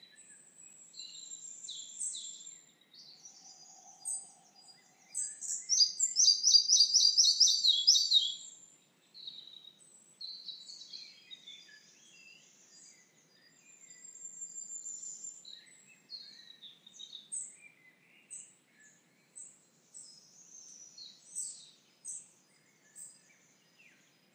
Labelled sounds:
Red-breasted Flycatcher (Ficedula parva)
- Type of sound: song
- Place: Oder-Spree (near Grunow-Dammendorf), Brandenburg, Germany
- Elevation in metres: 90
- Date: 2021-06-01 06:39